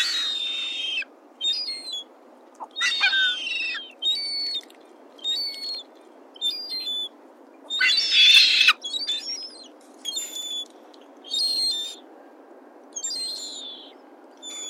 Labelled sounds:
European Herring Gull (Larus argentatus)